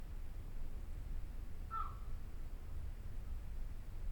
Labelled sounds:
Eurasian Bittern (Botaurus stellaris)
- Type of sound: nocturnal flight call
- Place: Holtgast (WTM), Niedersachsen, Germany
- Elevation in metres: 0
- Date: 2020-07-23 02:54
- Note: Danke für die Absicherung der Bestimmung durch Jonas Buddemeier und Lukas Pelikan!